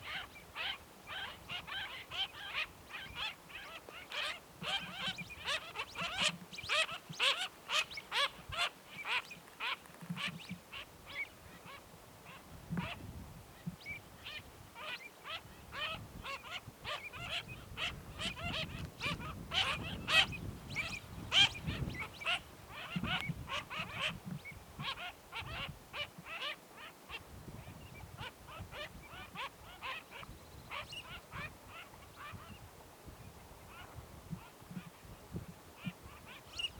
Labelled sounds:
Yellow-billed Teal (Anas flavirostris)
- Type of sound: flight call